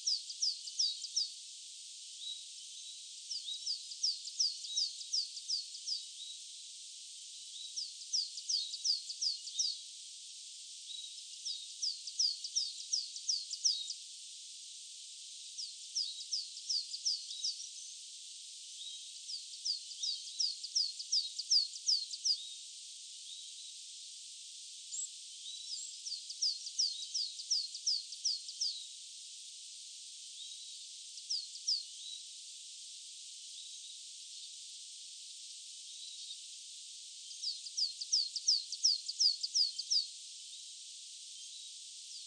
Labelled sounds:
Coal Tit (Periparus ater)
- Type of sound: song